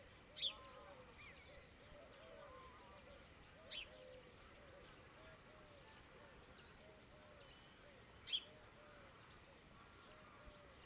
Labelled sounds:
House Sparrow (Passer domesticus)
- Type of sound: call
- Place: Gmina Milicz (near Wrocławice), milicki, Województwo dolnośląskie, Poland
- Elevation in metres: 110
- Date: 2018-08-15 05:30